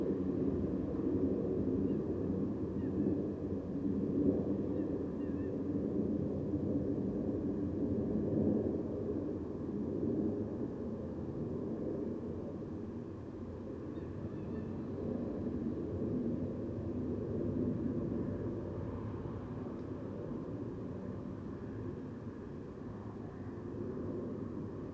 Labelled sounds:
Eurasian Coot (Fulica atra)
- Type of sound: nocturnal flight call
- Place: Leno, Provincia di Brescia, Lombardia, Italy
- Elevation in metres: 70
- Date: 2023-03-05 22:00